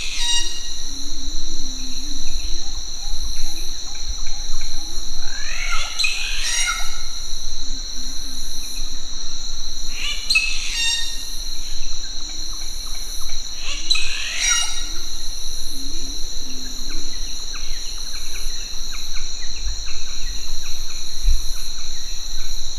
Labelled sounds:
Spangled Drongo (Dicrurus bracteatus)
- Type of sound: call